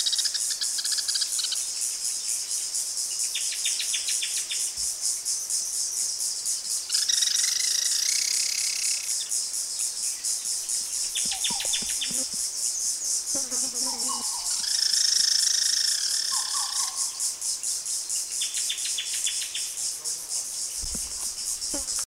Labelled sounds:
Thamnornis (Thamnornis chloropetoides)
- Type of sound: song